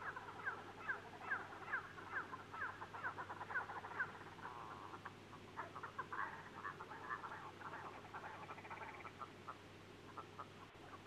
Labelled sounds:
Willow Ptarmigan (Lagopus lagopus)